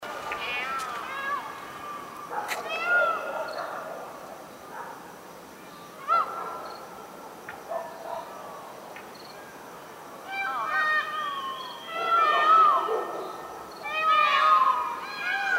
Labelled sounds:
Indian Peafowl (Pavo cristatus)
- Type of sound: song
- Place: K.S. Palace, Sanik Farm, New Delhi, Delhi, India
- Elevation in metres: 240
- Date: 2012-11-03 04:00
- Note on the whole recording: Hotel owner said to go up on the roof at 4:00am and like clockwork these guys began singing all round us. By 4:15am they had all stopped. This song also freaks my cats out!